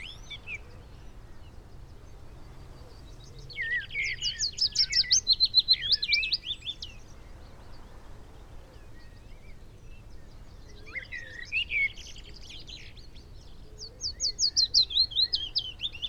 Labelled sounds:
Willow Warbler (Phylloscopus trochilus)
- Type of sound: song